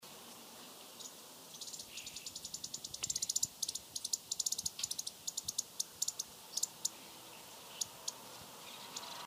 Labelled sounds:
Costa's Hummingbird (Calypte costae)
- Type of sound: call, tic call
- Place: United States 1301 E Allen Rd, Tucson, Arizona, United States
- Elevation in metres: 700
- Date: 2010-12-14 16:35